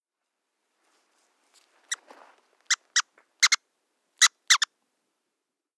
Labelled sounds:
Elliot's Storm Petrel (Oceanites gracilis)
- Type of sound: call, song
- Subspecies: gracilis
- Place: Pampa del Indio Muerto, Diego de Almagro, Atacama, Chile
- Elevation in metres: 1200
- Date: 2020-01-08 23:30